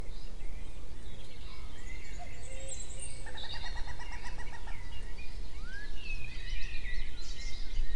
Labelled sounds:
Common Cuckoo (Cuculus canorus)
- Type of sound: call, song
- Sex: male, uncertain
- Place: Bishops Wood, near Chipnall, Shropshire/Staffordshire, England, United Kingdom
- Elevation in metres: 140
- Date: 2022-06-07 20:30
- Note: Unusual song/call variant from a perched cuckoo (sex unknown - male in vicinity)